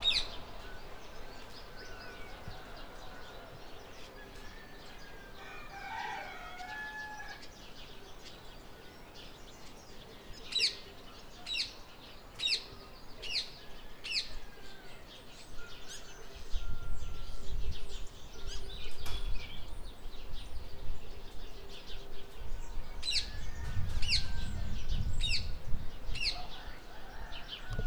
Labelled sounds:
Rose-ringed Parakeet (Psittacula krameri)
- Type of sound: call
- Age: adult
- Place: Quinta da Vinagreira, Angra do Heroísmo, Açores, Portugal
- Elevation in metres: 130
- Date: 2024-03-07 09:28